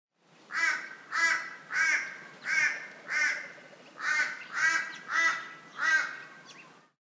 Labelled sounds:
Torresian Crow (Corvus orru)
- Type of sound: song
- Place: Mornington Wildlife Sanctuary, Australia
- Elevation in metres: 200
- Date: 2012-05-31 09:12